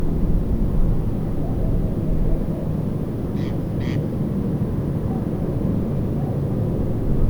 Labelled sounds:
Corn Crake (Crex crex)
- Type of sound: nocturnal flight call
- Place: Marki, Wołomin County, Masovian Voivodeship, Poland
- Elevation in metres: 80
- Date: 2020-06-26 01:00